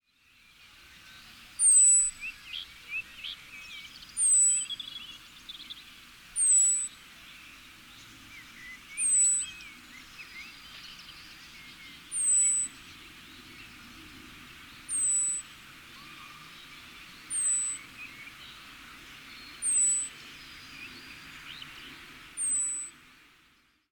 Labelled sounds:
European Robin (Erithacus rubecula)
- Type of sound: alarm call
- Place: Arrondissement d'Orléans (near Chécy), Loiret, Centre-Val de Loire, France
- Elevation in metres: 110
- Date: 2024-04-07 08:00